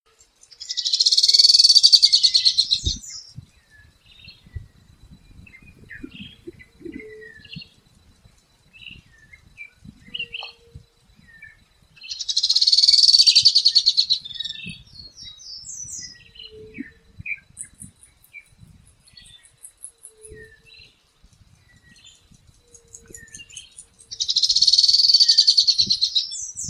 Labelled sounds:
Greenish Tyrannulet (Phyllomyias virescens)
- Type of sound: song
- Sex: male
- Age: adult
- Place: Laurentino, Santa Catarina, Brazil
- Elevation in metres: 700
- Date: 2019-12-08 08:00